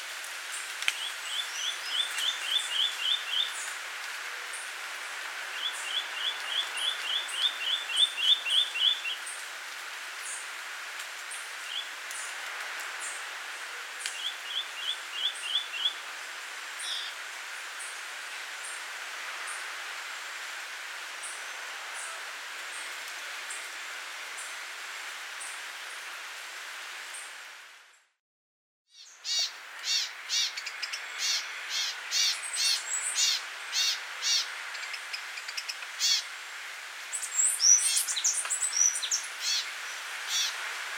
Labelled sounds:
Scrub Greenlet (Hylophilus flavipes)